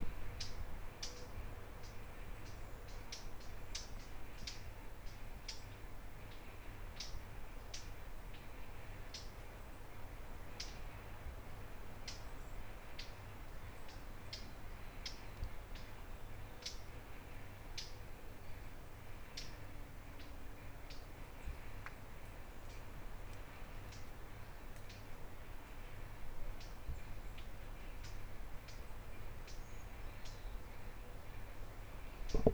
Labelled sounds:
Eurasian Blackcap (Sylvia atricapilla)
- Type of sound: call
- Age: adult
- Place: Santo António, Portugal
- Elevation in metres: 20
- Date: 2023-03-25 10:38